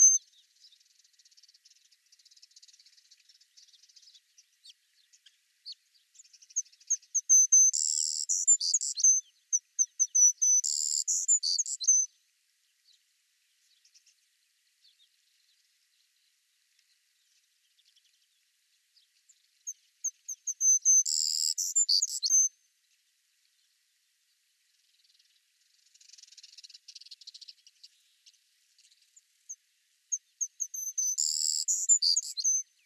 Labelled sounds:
Savannah Sparrow (Passerculus sandwichensis)
- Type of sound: song